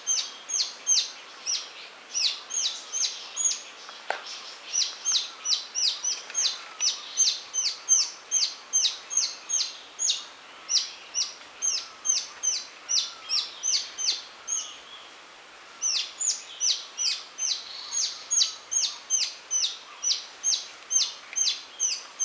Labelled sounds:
Mountain Bulbul (Ixos mcclellandii)
- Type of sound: call